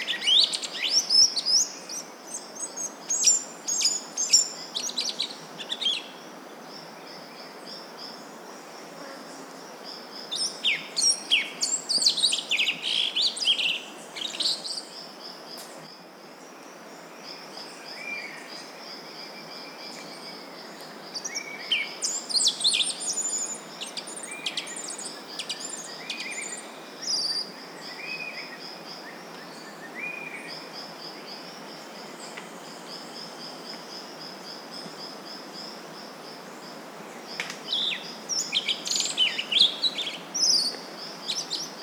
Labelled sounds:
Yellow-legged Thrush (Turdus flavipes)
- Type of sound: song